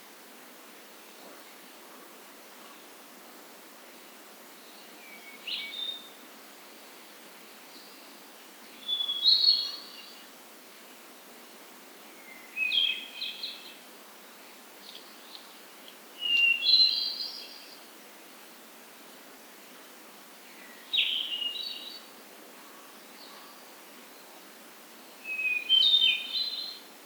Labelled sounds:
Hermit Thrush (Catharus guttatus)
- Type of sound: song